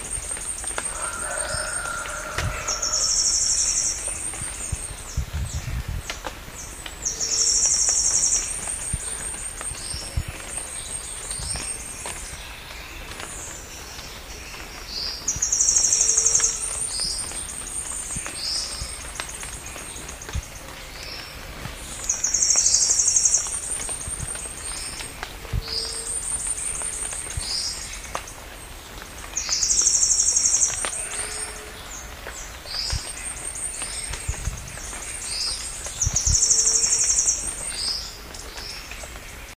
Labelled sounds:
Temminck's Seedeater (Sporophila falcirostris)
- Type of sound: song